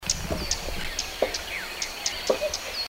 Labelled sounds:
Scarlet-backed Flowerpecker (Dicaeum cruentatum)
- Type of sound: call
- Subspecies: cruentatum
- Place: Tea plantation, Golaghat, Assam, India
- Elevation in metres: 80
- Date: 2012-11-24 11:00
- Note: Seen high in one of the trees in the plantation